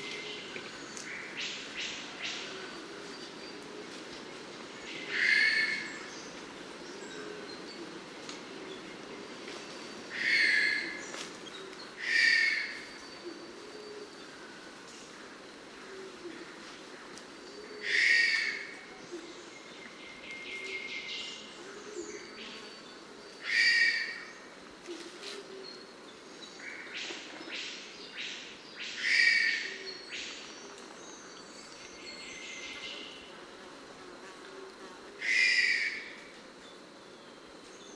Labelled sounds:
Cinnamon-browed Melidectes (Melidectes ochromelas)
- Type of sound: call